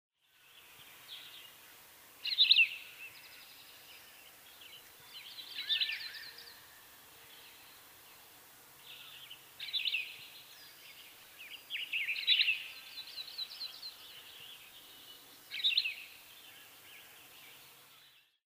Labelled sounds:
Cassin's Finch (Haemorhous cassinii)
- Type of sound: call
- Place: Mono Lake, south end, California, United States
- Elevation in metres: 2000
- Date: 2013-05-15 09:27
- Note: in mature, open Jeffrey Pine forest